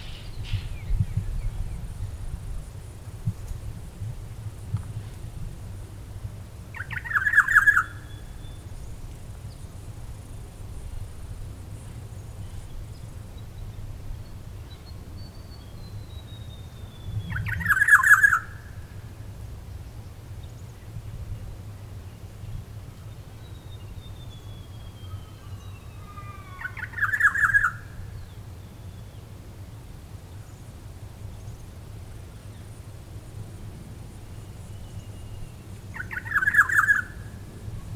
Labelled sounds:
Olive-backed Oriole (Oriolus sagittatus)
- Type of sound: call